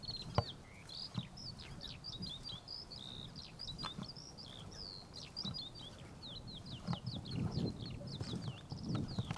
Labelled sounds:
Eurasian Skylark (Alauda arvensis)
- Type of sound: song
- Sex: male
- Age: adult
- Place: Saint-Martin-de-Crau, Bouches-du-Rhône, Provence-Alpes-Côte d'Azur, France
- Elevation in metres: 10
- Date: 2021-02-07 08:30